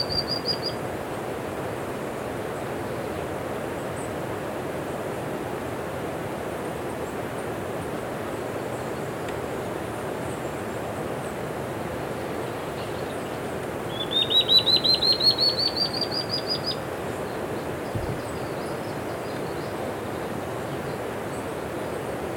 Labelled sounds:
Crescent-faced Antpitta (Grallaricula lineifrons)
- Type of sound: song